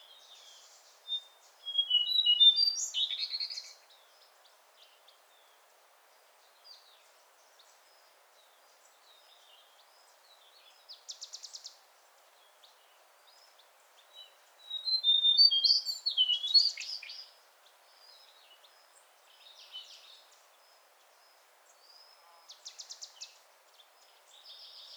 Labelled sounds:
Lesser Shortwing (Brachypteryx leucophris)
- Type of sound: song